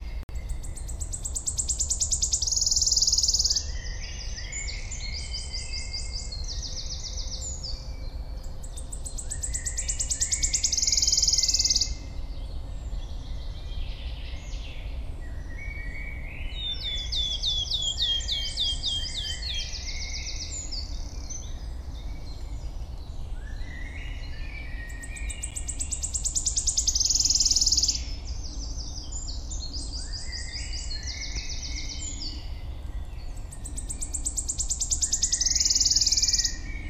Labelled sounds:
Wood Warbler (Phylloscopus sibilatrix)
- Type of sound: song
- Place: Dahme-Spreewald (near Heidesee), Brandenburg, Germany
- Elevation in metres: 50
- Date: 2014-05-06 06:55